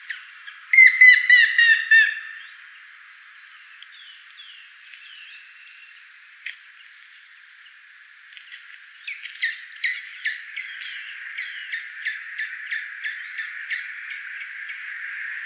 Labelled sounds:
Grey-headed Woodpecker (Picus canus)
- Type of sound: call, song
- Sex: male
- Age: adult
- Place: Çatalca, İstanbul, Turkey
- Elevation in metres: 10
- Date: 2020-02-09 09:00
- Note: The bird was 10 meter away from the recorder. In the recording, first you can hear the song, later some kind of "begging" call. The second call should be a part of the social interaction among three birds visible to the recorder. The following filters were used to the sound recording done with Zoom H4n and Sennheiser 66 Shotgun. Convert stereo to mono. Remove noise